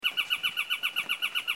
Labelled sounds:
Narino Tapaculo (Scytalopus vicinior)
- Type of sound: song
- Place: Montezuma trail, Pueblo Rico, Risaralda, Colombia
- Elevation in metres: 1700
- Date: 2017-12-03 11:00